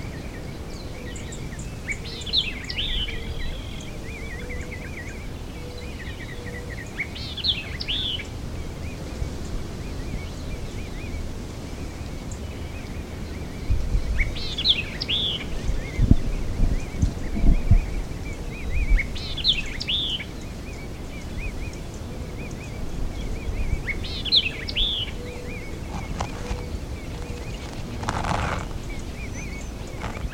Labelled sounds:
White-eyed Vireo (Vireo griseus)
- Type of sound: song